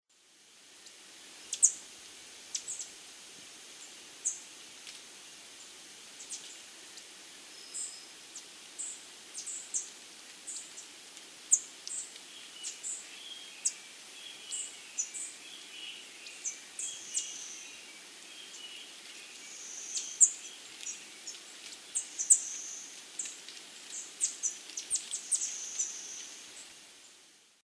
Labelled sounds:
Flame-faced Tanager (Tangara parzudakii)
- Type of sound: call
- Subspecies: lunigera
- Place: Cotopaxi: Las Palmas-La Chala, Ecuador
- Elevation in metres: 1800